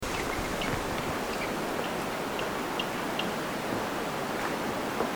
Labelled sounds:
Juan Fernandez Tit-Tyrant (Anairetes fernandezianus)
- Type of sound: call
- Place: Juan Fernández, Valparaiso, Región de Valparaíso, Chile
- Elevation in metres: 460
- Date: 2016-11-21 10:30